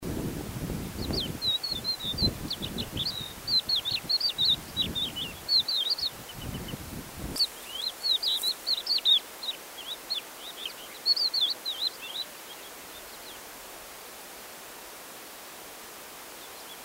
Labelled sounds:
Crested Lark (Galerida cristata)
- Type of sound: song
- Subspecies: cristata
- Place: Cap Leucate, Leucate, Langeudoc-Rousillon, France
- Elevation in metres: 30
- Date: 2011-05-12
- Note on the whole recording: Singing from stoney cover next to the ocean